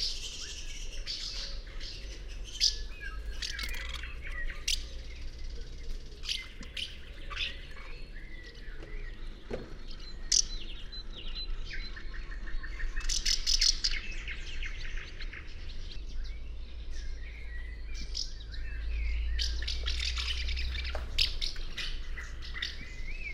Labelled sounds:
Common House Martin (Delichon urbicum)
- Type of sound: call